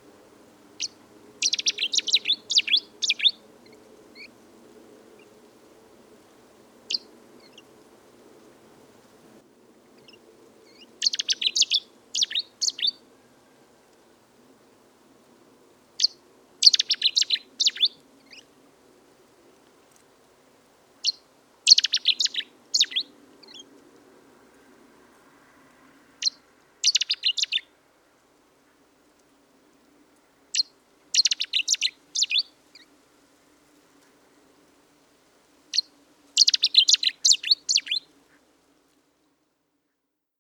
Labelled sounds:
Cetti's Warbler (Cettia cetti)